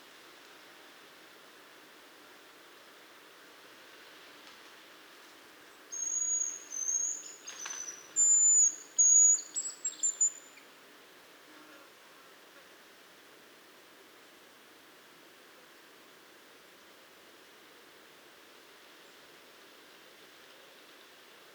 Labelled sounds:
Hazel Grouse (Tetrastes bonasia)